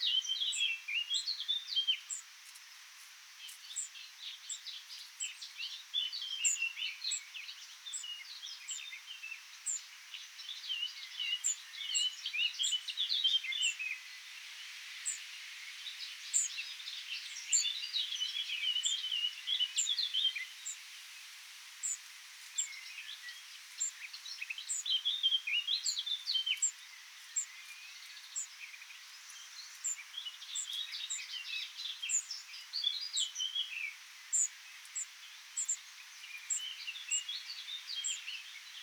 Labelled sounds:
Spotted Flycatcher (Muscicapa striata)
- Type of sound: song